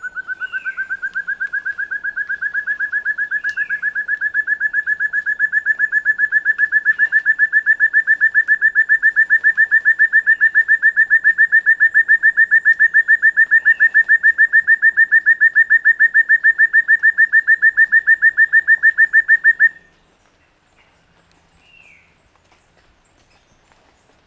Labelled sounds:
Barred Antthrush (Chamaeza mollissima)
- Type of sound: song